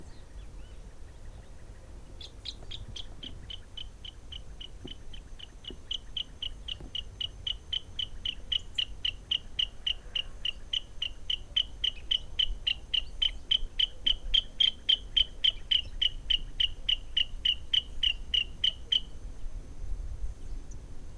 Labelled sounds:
Russet-crowned Crake (Rufirallus viridis)
- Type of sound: call
- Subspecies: brunnescens
- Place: Rio João Mendes, Niterói, Rio de Janeiro, Brazil
- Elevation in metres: 0
- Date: 2020-02-28 08:30